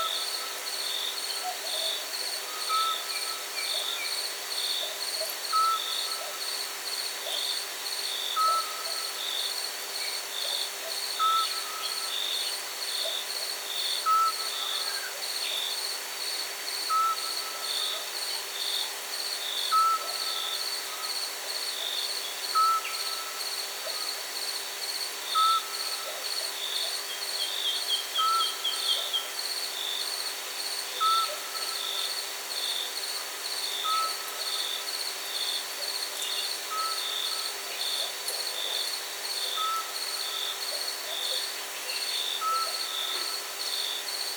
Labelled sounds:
Eurasian Scops Owl (Otus scops)
- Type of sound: song